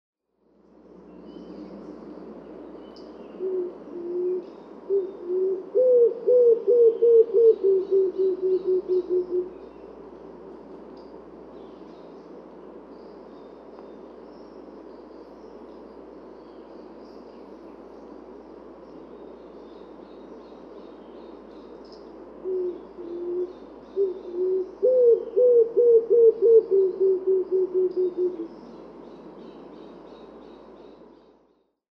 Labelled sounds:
Eastern Bronze-naped Pigeon (Columba delegorguei)